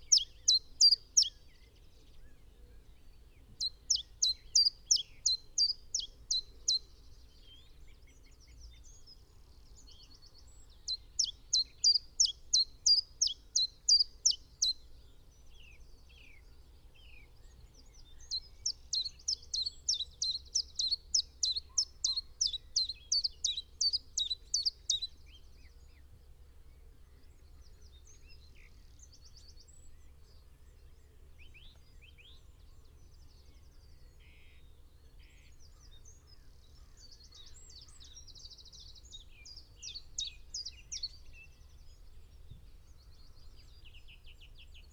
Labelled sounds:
Common Chiffchaff (Phylloscopus collybita)
- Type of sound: song